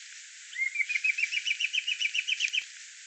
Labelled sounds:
Red-capped Coua (Coua ruficeps)
- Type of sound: call
- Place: Morondava, Toliara, Madagascar
- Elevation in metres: 50
- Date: 2015-11-20 10:30